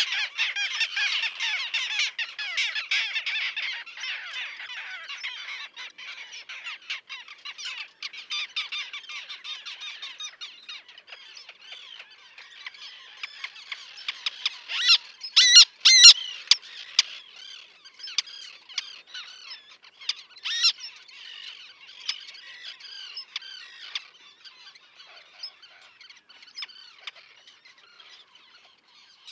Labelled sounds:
Common Tern (Sterna hirundo)
- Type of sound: alarm call